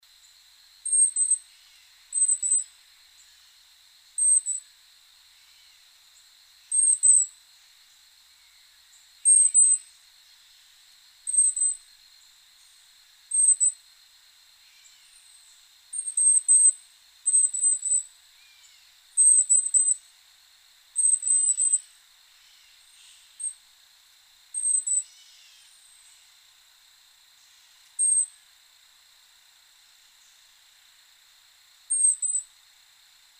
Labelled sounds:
Tufted Titmouse (Baeolophus bicolor)
- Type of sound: call
- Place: Elkins Park, PA, United States
- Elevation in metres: 60
- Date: 2014-09-18 07:15